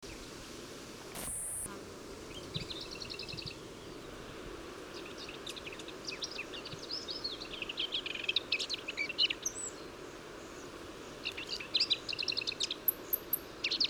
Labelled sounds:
Lesser Whitethroat (Curruca curruca)
- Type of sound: song, parades
- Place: Virolahti, Kotka-Hamina, Kymenlaakso, Finland
- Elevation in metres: 10
- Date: 2004-07-01